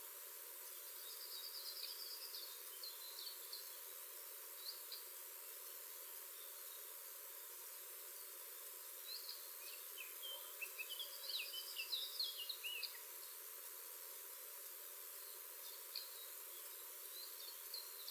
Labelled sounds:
Eurasian Blackcap (Sylvia atricapilla)
- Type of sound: song